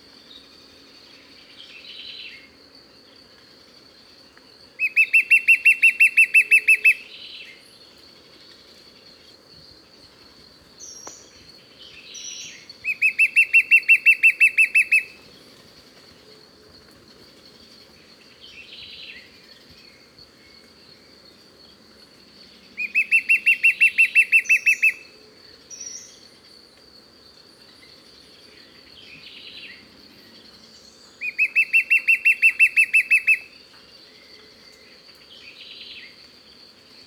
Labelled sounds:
East Amazonian Fire-eye (Pyriglena leuconota)
- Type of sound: song